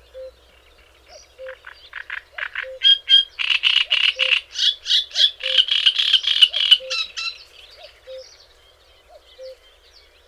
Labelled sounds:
Great Reed Warbler (Acrocephalus arundinaceus)
- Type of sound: song